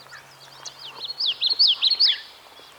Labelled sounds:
Common Yellowthroat (Geothlypis trichas)
- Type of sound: song
- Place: Lawrence Woods SNP, United States
- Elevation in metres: 320
- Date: 2018-05-06 12:15